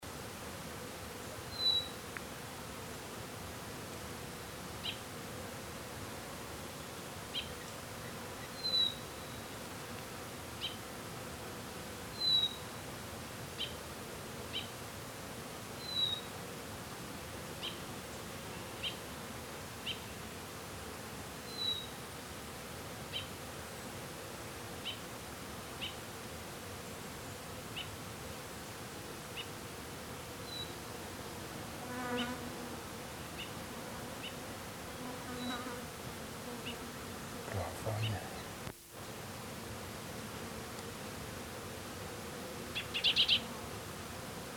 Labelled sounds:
Blue-naped Chlorophonia (Chlorophonia cyanea)
- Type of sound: call, song
- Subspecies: psittacina
- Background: Anisognathus melanogenys? (call)
- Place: Magdalena: San Lorenzo ridge, Sierra Nevada de Santa Marta, Colombia
- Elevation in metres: 2220
- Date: 2007-02-11 10:00
- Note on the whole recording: In clumps of mistletoes in humid forest. Krabbe (2008) cut 1. Tape reference: B 117-128